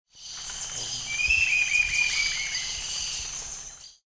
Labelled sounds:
Curve-billed Scythebill (Campylorhamphus procurvoides)
- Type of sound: call
- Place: Km 67 area, Bolivar, Venezuela
- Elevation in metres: 460
- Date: 1994-10-21 06:00